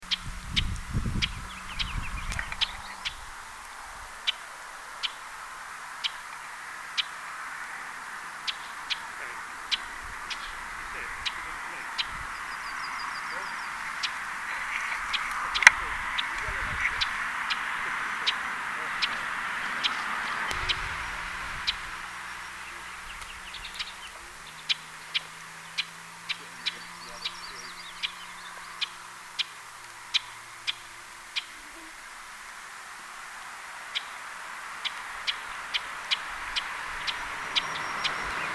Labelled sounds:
Rusty Blackbird (Euphagus carolinus)
- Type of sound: call
- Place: West of Glennallen, Route 1, Valdez-Cordova, Alaska, United States
- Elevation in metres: 600
- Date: 2015-06-07 16:02